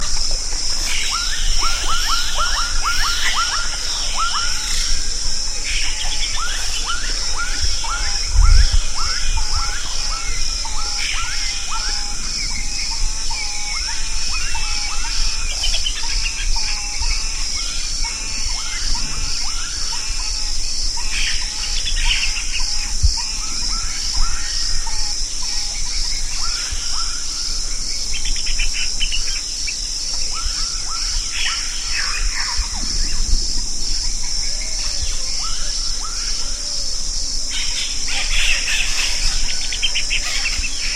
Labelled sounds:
Rufous-sided Crake (Laterallus melanophaius)
- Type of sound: call
- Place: Cocha Cashu Biological Station, Manu National Park, Peru
- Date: 2004-12-01 07:30
- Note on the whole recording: Certainty: 80%. Not seen so identification is provisional. In swamp just behind surface pistia